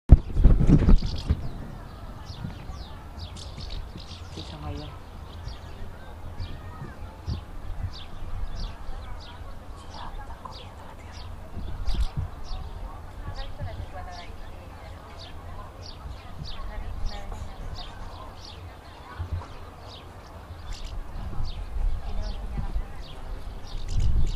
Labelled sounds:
Common House Martin (Delichon urbicum)
- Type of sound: call
- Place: el rocío, huelva, andalucía, Spain
- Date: 2014-04-27